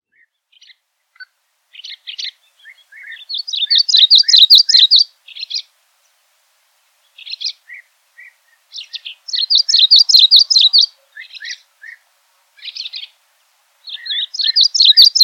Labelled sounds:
Yellow-bellied Eremomela (Eremomela icteropygialis)
- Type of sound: song
- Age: adult
- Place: City of Matlosana (near Klerksdorp), Southern DC, North West, South Africa
- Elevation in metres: 1400
- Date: 2021-04-01 09:30
- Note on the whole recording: Calling from roadside bushes. Listen at 37 seconds for bird mimicking Brown-crowned Tchagra. Not sure if other calls (Quailfinch) are the actual birds or if they are also being mimicked